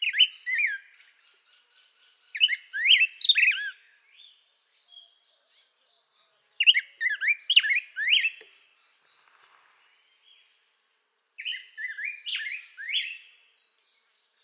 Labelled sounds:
Yellow Grosbeak (Pheucticus chrysopeplus)